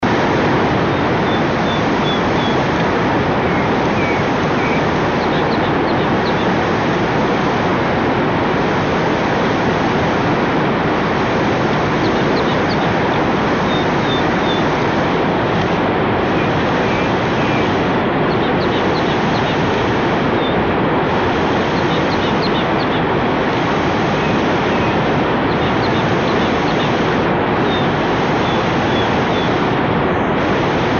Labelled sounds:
Rufous-throated Dipper (Cinclus schulzii)
- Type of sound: song
- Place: Doctor Manuel Belgrano, Jujuy, Argentina
- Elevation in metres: 1900
- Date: 2007-04-20 13:41
- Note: El Ave es un macho, canto posado en un piedra sobre el arroyo de montaña